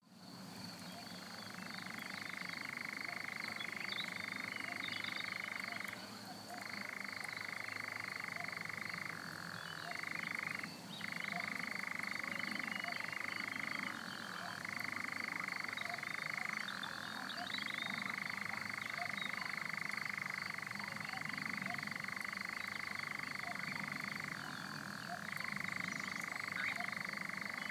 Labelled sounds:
European Nightjar (Caprimulgus europaeus)
- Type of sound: flight call, song
- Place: Varen, Tarn-et-Garonne, Occitanie, France
- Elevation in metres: 240
- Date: 2020-05-18 21:55